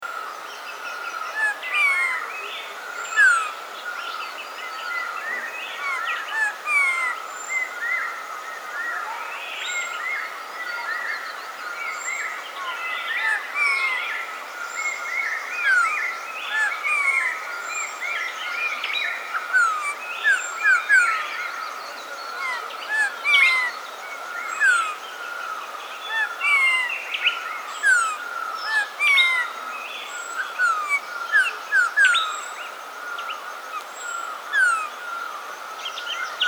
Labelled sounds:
Spot-winged Grosbeak (Mycerobas melanozanthos)
- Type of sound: song
- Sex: male
- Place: Eaglenest Wildlife Sanctuary, Arunachal Pradesh, India
- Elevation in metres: 1500
- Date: 2013-04-25 15:56
- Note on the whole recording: Same male as XC201792, in the very top of a tree in rather degraded habitat